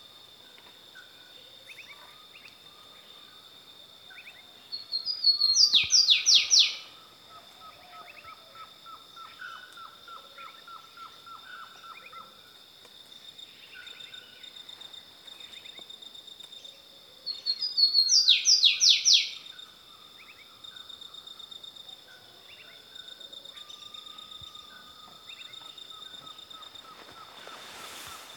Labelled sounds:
Flavescent Warbler (Myiothlypis flaveola)
- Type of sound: song
- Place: Mbaraca, Tacuatí, San Pedro, Paraguay
- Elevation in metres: 150
- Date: 2014-09-14 06:30